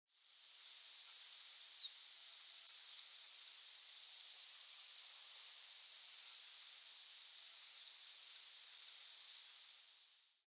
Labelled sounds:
Short-tailed Emerald (Chlorostilbon poortmani)
- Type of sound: call
- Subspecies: euchloris
- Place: Finca Rogitama, Vereda Peñas Blancas, Mpio Arcabuco, Boyaca, Colombia
- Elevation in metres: 2500
- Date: 2002-07-24 10:25